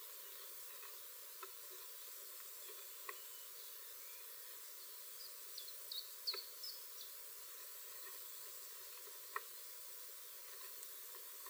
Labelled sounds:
Common Chiffchaff (Phylloscopus collybita)